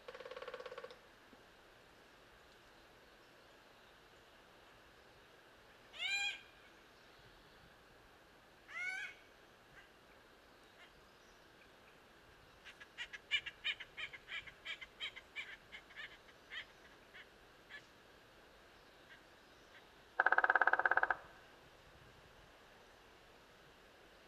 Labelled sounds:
Acorn Woodpecker (Melanerpes formicivorus)